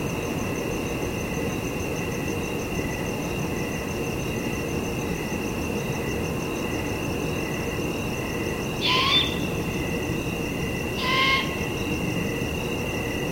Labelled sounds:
Great Horned Owl (Bubo virginianus)
- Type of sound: begging call